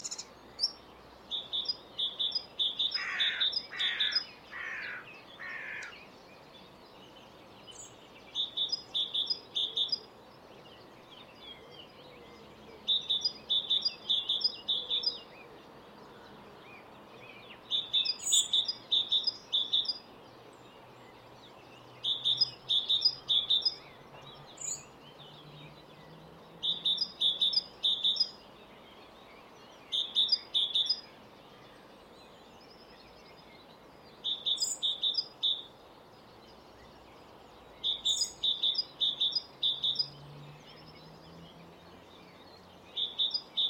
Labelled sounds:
Great Tit (Parus major)
- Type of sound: song
- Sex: male
- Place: Poitiers, Vienne, Nouvelle-Aquitaine, France
- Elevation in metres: 100
- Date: 2020-03-23 07:00